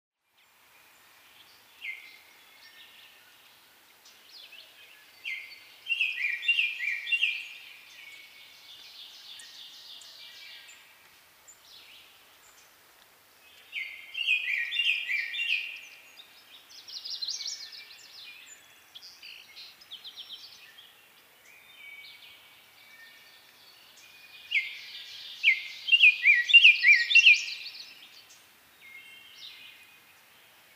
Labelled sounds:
Baltimore Oriole (Icterus galbula)
- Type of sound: song
- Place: Finger Lakes National Forest, New York, United States
- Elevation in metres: 550
- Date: 2012-05-12 08:13